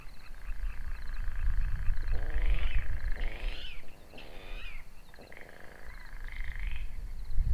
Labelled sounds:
Water Rail (Rallus aquaticus)
- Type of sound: call
- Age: adult
- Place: Saint-Quentin-en-Tourmont, Somme, Hauts-de-France, France
- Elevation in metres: 10
- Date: 2021-06-06 00:19
- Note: Call after the beginning of a Baillon's Crake playback